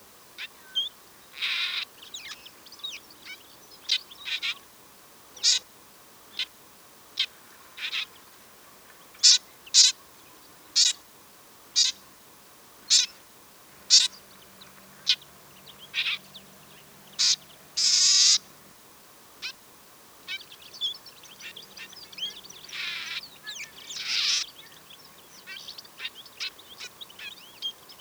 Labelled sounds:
Trumpeter Finch (Bucanetes githagineus)
- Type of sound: song